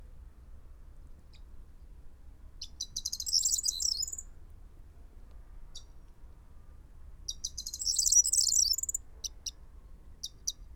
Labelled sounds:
Corn Bunting (Emberiza calandra)
- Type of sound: call
- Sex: male
- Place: Ryedale District (near Helperthorpe), North Yorkshire, England, United Kingdom
- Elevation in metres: 80
- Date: 2014-11-18 08:23
- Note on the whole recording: Corn bunting song ... not filtered ... parabolic ... one male singing ... two other birds in close proximity occasionally calling